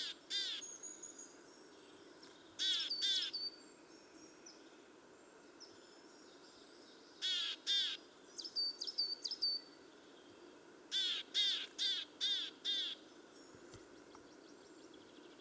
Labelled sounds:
Willow Tit (Poecile montanus)
- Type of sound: call